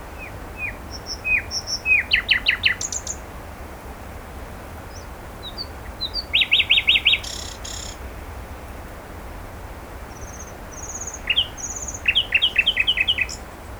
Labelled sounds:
Common Nightingale (Luscinia megarhynchos)
- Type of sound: song